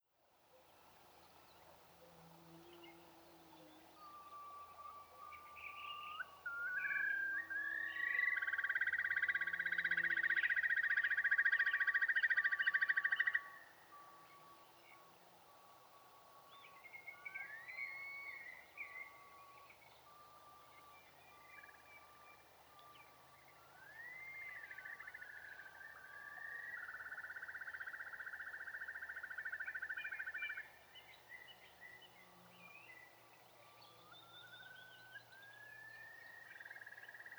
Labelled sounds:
Eurasian Whimbrel (Numenius phaeopus)
- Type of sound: song
- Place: Grundträsket. Lycksele Municipality, Västerbottens län, Sweden
- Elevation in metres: 550
- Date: 2019-06-12 05:00